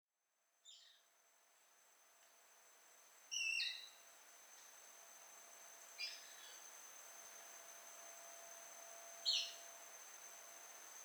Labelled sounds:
Golden-collared Manakin (Manacus vitellinus)
- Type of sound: call, wing beats
- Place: Cerro Azul (near Panamá), Panamá, Provincia de Panamá, Panama
- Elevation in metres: 850
- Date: 2023-12-27 15:27